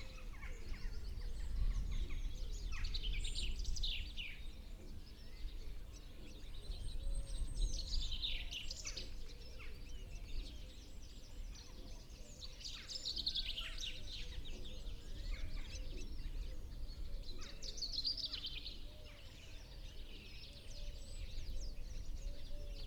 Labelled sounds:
Carrion Crow (Corvus corone)